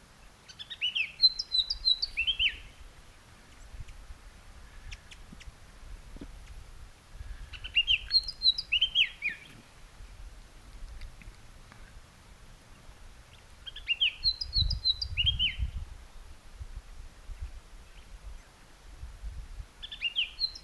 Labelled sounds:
Chestnut-vented Warbler (Curruca subcoerulea)
- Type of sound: call